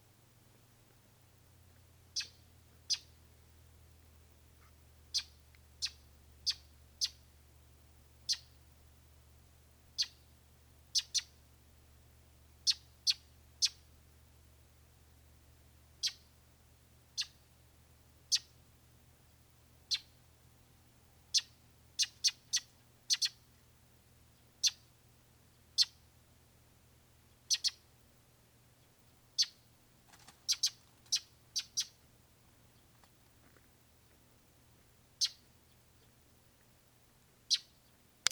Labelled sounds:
Northern Mockingbird (Mimus polyglottos)
- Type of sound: alarm call